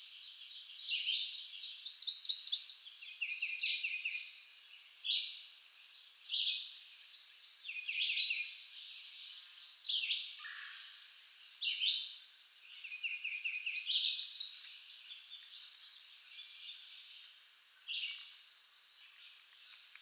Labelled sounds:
American Redstart (Setophaga ruticilla)
- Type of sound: song